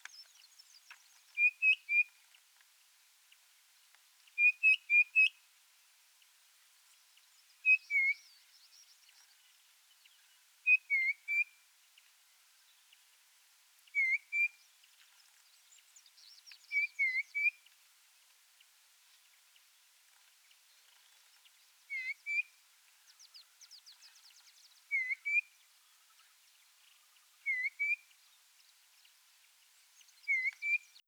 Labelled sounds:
Red-winged Lark (Mirafra hypermetra)
- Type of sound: song
- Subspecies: hypermetra
- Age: adult
- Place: Near Oryx Airstrip, Samburu National Reserve, Samburu County, Kenya
- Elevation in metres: 850
- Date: 2015-11-27 07:32
- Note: Initially uploaded as Rufous-naped Lark but corrected after reviewing the original video. Singing on top of bush, about 3 metres high, in arid savannah. Recording extracted from camera video. High pass filters applied to reduce camera noise using Audacity